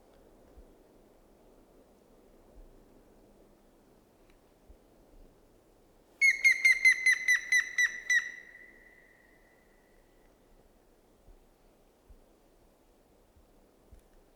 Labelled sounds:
Grey-headed Woodpecker (Picus canus)
- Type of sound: song